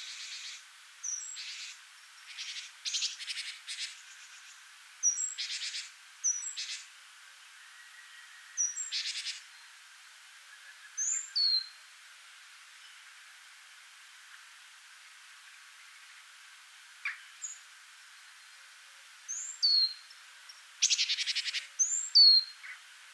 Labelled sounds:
Great Tit (Parus major)